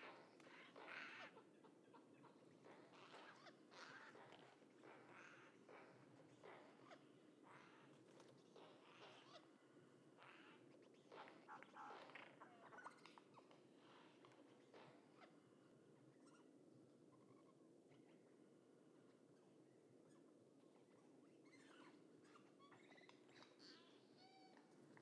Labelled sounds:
Eurasian Jay (Garrulus glandarius)